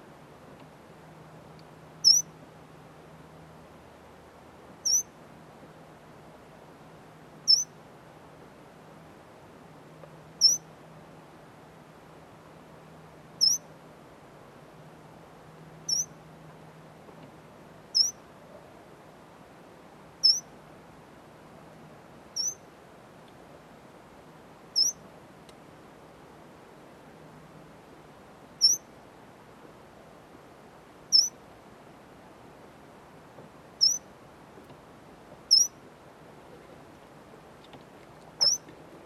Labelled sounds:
Malachite Sunbird (Nectarinia famosa)
- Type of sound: call